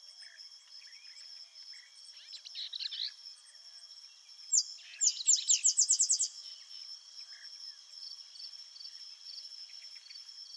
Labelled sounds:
Rufous-winged Sparrow (Peucaea carpalis)
- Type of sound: song